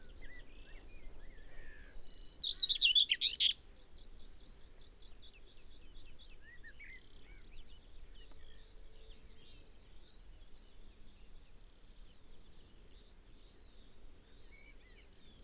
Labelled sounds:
Common Whitethroat (Curruca communis)
- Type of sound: song
- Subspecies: communis
- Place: Ryedale District (near West Lutton), North Yorkshire, England, United Kingdom
- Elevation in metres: 100
- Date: 2021-07-10 07:43